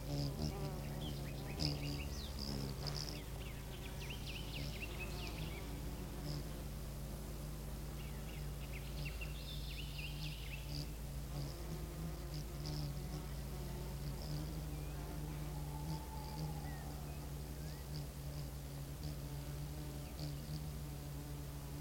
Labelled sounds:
Longuemare's Sunangel (Heliangelus clarisse)
- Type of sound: call
- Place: SFF Iguaque, Chiquiza, Boyacá, Colombia
- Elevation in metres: 2700
- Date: 1998-05-11